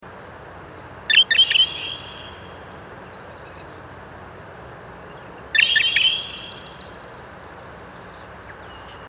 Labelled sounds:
Grey Currawong (Strepera versicolor)
- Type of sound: flight call
- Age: adult
- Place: Bakers Beach, Tasmania, Australia
- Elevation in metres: 10
- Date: 2020-07-29 10:30